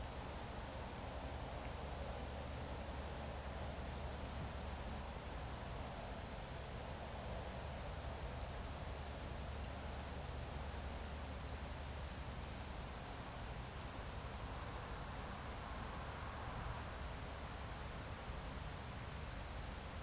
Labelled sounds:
Common Sandpiper (Actitis hypoleucos)
- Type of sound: nocturnal flight call
- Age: adult
- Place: Great Britain (near Ashton-in-Makerfield), Greater Manchester, England, United Kingdom
- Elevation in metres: 50
- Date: 2021-05-16 03:13
- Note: recorded on unattended Olympus LS-P4 in suburban garden